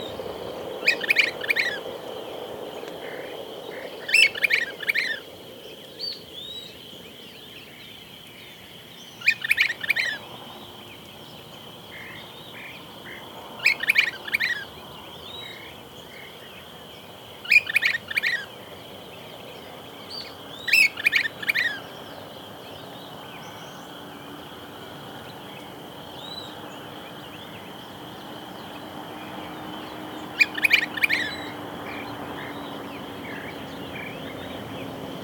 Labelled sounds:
Brown-crested Flycatcher (Myiarchus tyrannulus)
- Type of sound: dawn song, song
- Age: adult
- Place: Tamborapa, Cajamarca, Peru
- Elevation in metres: 500
- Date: 2013-08-01 06:00